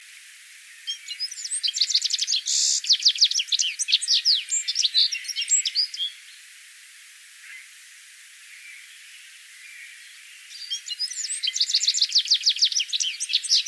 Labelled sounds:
Citril Finch (Carduelis citrinella)
- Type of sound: song
- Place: Habkern, Interlaken, Bern, Switzerland
- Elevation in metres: 1600
- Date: 2016-05-08 08:00